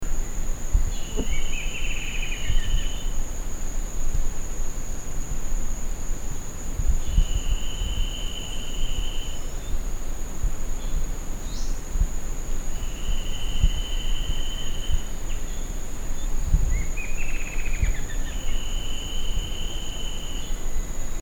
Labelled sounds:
Rufous-margined Antwren (Herpsilochmus rufimarginatus)
- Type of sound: song
- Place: Taquara - Belmonte, Bahia, Brazil
- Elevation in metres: 220
- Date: 2012-10-24 06:30